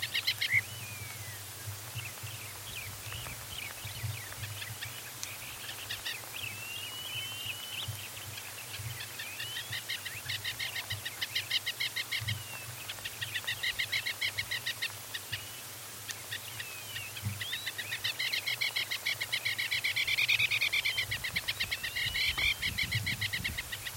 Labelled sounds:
Spike-heeled Lark (Chersomanes albofasciata)
- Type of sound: call
- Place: Mountain Zebra Park, Cradock, Eastern Cape, South Africa
- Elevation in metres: 1100
- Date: 2014-03-22 09:00
- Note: Bird responding to call back on a flat Karoo plain in late summer